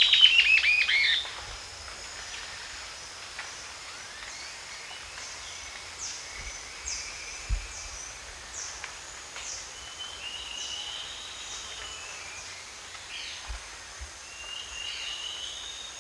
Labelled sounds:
Rufous-throated Antbird (Gymnopithys rufigula)
- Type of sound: song